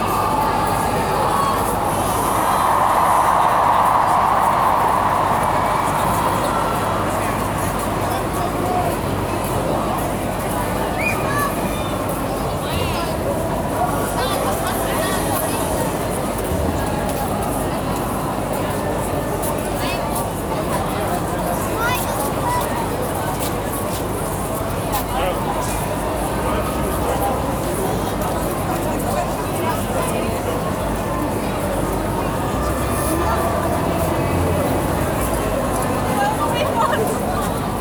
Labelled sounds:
Silver Gull (Chroicocephalus novaehollandiae)
- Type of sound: call